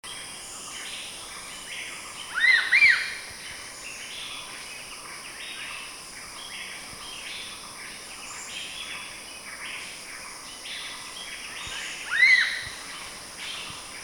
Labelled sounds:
Tickell's Brown Hornbill (Anorrhinus tickelli)
- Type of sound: call
- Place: Kaeng Krachan National Park, KM 26-29, Phetchaburi, Thailand
- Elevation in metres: 850
- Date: 2014-03-13 08:45